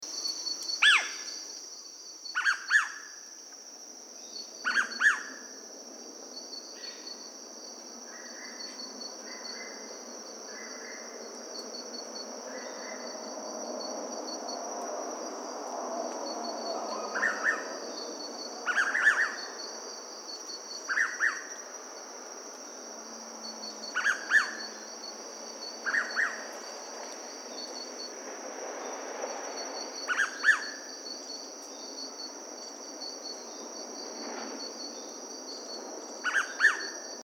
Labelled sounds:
Elegant Pitta (Pitta elegans)
- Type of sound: call, song
- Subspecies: maria
- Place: Km 70, Lewa-Waikabubak Hwy, Sumba, Indonesia
- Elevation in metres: 500
- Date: 2012-08-11 07:20
- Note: Location is approximate. Two birds giving the "song" on this cut, in adjacent territories - the first vocalisation is a call. [Spoilt by traffic noise]